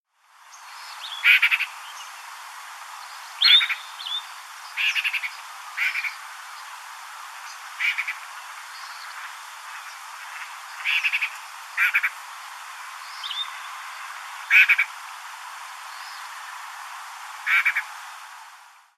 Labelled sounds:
Cape Robin-Chat (Cossypha caffra)
- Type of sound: alarm call
- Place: Port Alfred, Eastern Cape, South Africa
- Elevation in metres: 0
- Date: 2015-05-18 11:20